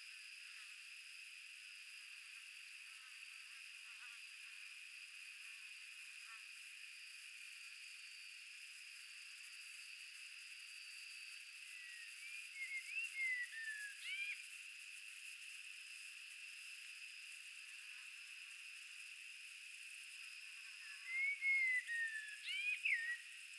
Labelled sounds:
Miombo Rock Thrush (Monticola angolensis)
- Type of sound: song